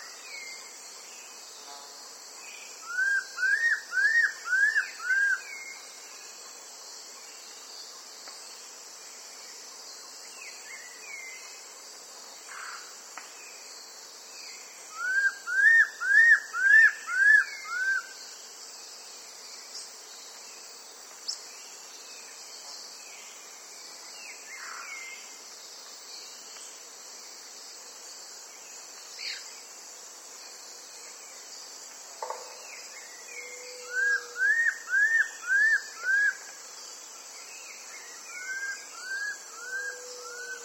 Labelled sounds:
Fasciated Antshrike (Cymbilaimus lineatus)
- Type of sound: song